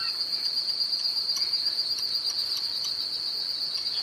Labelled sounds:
Curve-billed Reedhaunter (Limnornis curvirostris)
- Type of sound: call
- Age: adult
- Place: Mostardas, Mostardas, Rio Grande do Sul, Brazil
- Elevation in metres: 10
- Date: 2021-11-08 7:13